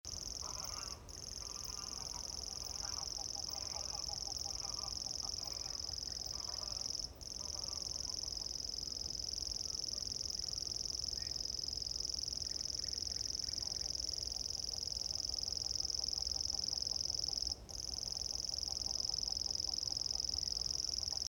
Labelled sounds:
Common Grasshopper Warbler (Locustella naevia)
- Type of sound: song
- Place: Sigtuna, Stockholms län, Sweden
- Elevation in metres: 0
- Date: 2022-05-22 22:00